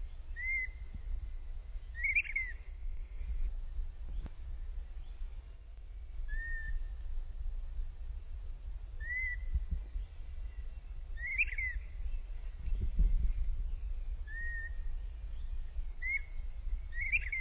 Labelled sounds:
Swainson's Flycatcher (Myiarchus swainsoni)
- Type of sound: song